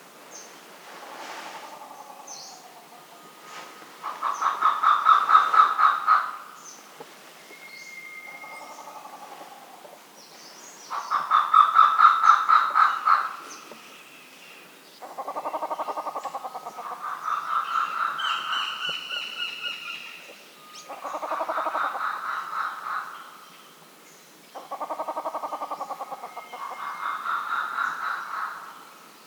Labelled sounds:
Grey Peacock-Pheasant (Polyplectron bicalcaratum)